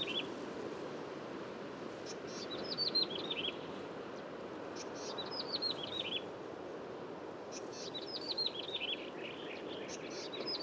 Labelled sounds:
Yellow-bellied Prinia (Prinia flaviventris)
- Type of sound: song